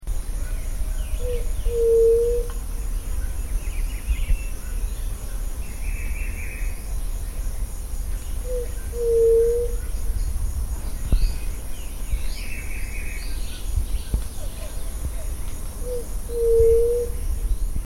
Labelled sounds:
White-tipped Dove (Leptotila verreauxi)
- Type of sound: song
- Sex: male
- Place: Itapecerica da Serra, SP, Brazil
- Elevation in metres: 900